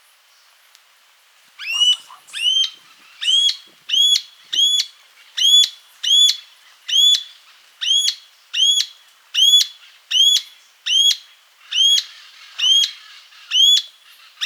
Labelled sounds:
Rufous-tailed Jacamar (Galbula ruficauda)
- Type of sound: song